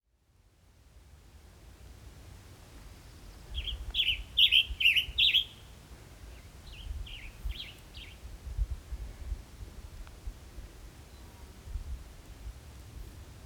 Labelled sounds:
Western Tanager (Piranga ludoviciana)
- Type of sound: song
- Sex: male
- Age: adult
- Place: Wenatchee, Chelan County, Washington, United States
- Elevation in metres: 550
- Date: 2023-05-28 11:12